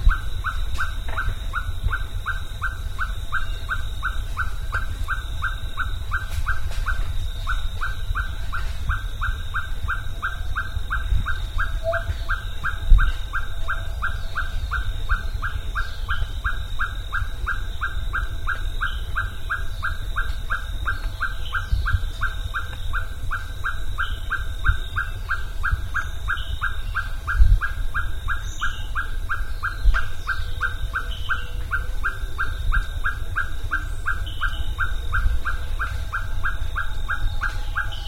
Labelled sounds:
Blackish Tapaculo (Scytalopus latrans)
- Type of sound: song